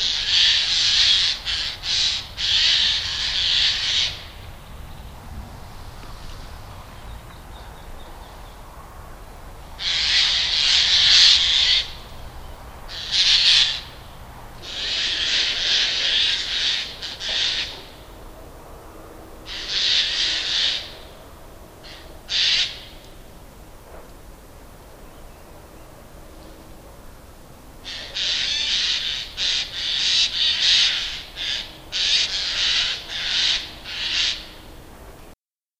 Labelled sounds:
Eurasian Jay (Garrulus glandarius)
- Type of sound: call